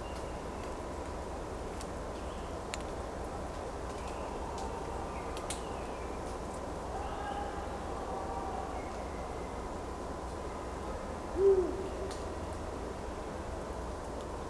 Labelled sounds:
Ural Owl (Strix uralensis)